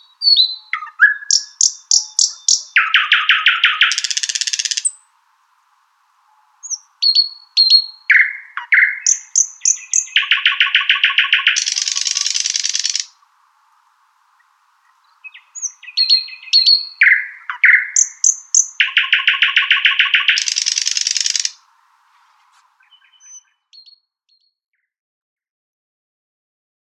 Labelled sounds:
Thrush Nightingale (Luscinia luscinia)
- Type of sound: song